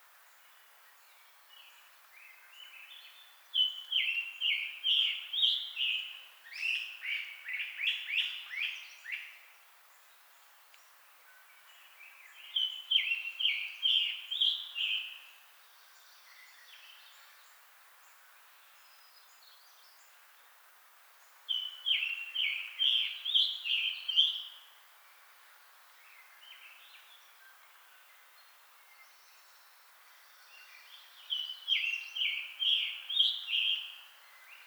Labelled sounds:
Scarlet Tanager (Piranga olivacea)
- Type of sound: song